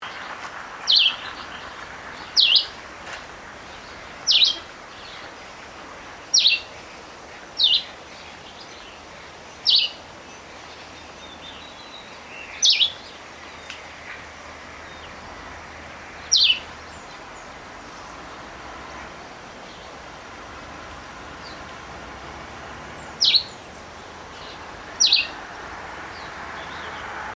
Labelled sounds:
Chivi Vireo (Vireo chivi)
- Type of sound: song
- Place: Ayampe, Manabí, Ecuador
- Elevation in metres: 0
- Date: 2017-12-08 08:30
- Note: About 20ft away in dry tropical forest